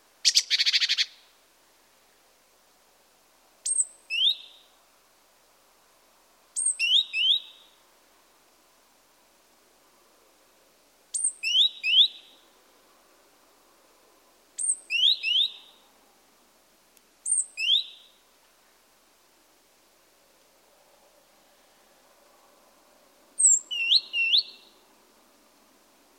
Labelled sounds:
Great Tit (Parus major)